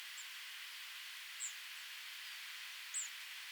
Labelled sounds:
Olive-backed Pipit (Anthus hodgsoni)
- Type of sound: call
- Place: Baikal Ringing Station, Tankhoy, Irkutsk, Russian Federation
- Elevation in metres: 440
- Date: 2018-05-17 06:21